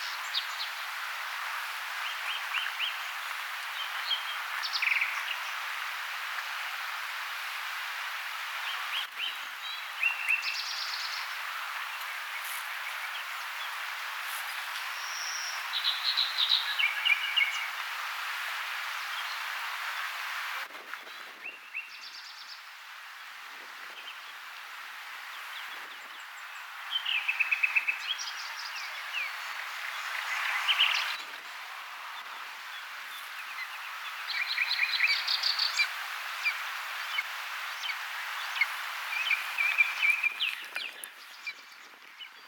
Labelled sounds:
Common Nightingale (Luscinia megarhynchos)
- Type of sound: song